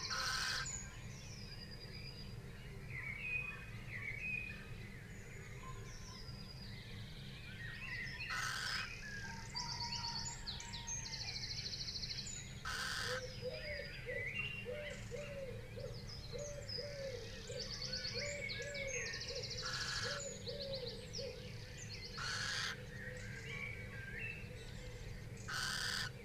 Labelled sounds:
Little Owl (Athene noctua)
- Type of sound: call